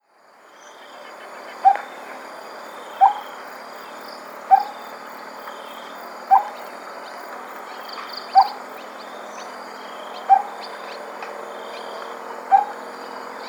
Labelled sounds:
Coppersmith Barbet (Psilopogon haemacephalus)
- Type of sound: call
- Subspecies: indicus
- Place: Wat Yai Paddyfields, Wiang Kaen District, Chiang Rai, Thailand
- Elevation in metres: 360
- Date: 2023-08-16 18:49